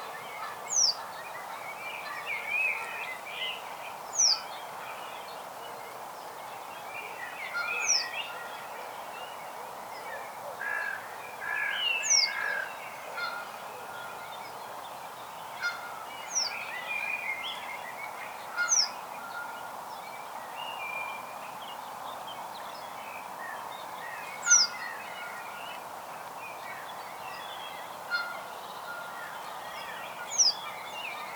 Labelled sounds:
Common Reed Bunting (Emberiza schoeniclus)
- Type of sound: call